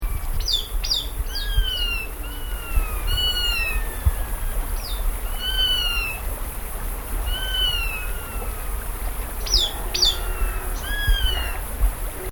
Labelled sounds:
Banded Quail (Philortyx fasciatus)
- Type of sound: call
- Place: Mex, Guerrero, Oapan, Mexico
- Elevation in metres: 1200
- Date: 2010-06-17
- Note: mono